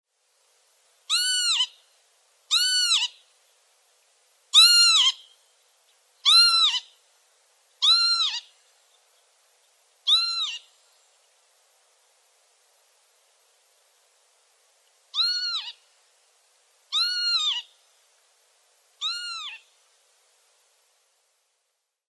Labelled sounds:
Northern Lapwing (Vanellus vanellus)
- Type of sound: alarm call
- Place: Metsküla rand, Lääneranna vald, Lääne maakond, Estonia
- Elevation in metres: 0
- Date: 2018-01-12 01:53